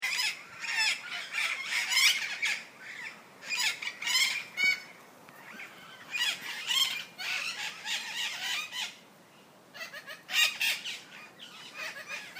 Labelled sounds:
Cuban Amazon (Amazona leucocephala)
- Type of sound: call, flight call
- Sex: female, male
- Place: BPSN, South Abaco, Bahamas
- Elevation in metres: 1
- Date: 2013-03-18 17:30
- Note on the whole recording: Unmodified recording at Bahama Palm Shores, South Abaco of a large flock of Abaco parrots in the coppice close to the sea. Mostly in treetops, plenty of short flights between trees. Raucous, joyful & prolonged performance in early evening sunshine, with a light wind off the sea